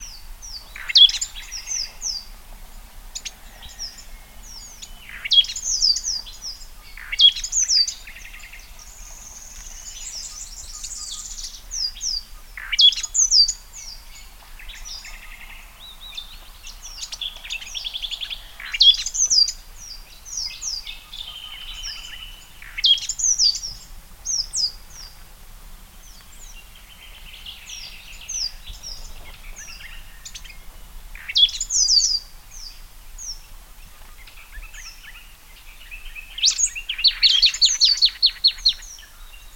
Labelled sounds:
Chestnut-rumped Thornbill (Acanthiza uropygialis)
- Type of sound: call, song
- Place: Cunnamulla, Paroo Shire, Queensland, Australia
- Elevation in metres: 200
- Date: 2016-09-04 08:30
- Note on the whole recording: Several birds observed in area